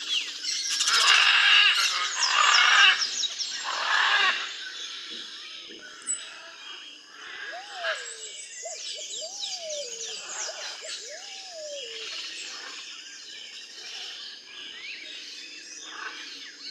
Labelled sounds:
Blue-and-yellow Macaw (Ara ararauna)
- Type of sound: call